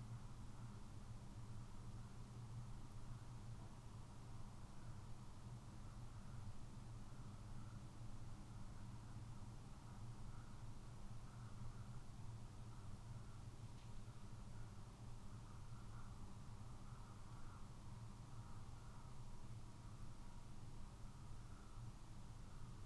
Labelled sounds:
Tawny Owl (Strix aluco)
- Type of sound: call